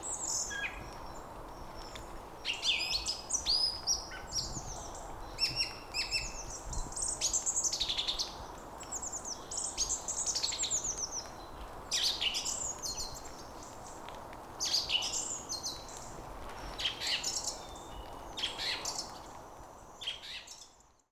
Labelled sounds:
Song Thrush (Turdus philomelos)
- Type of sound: song